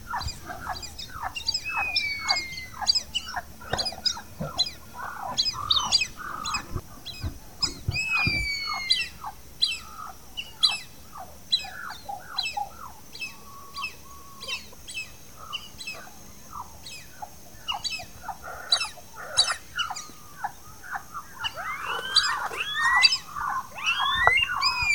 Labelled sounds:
Muscovy Duck (Cairina moschata)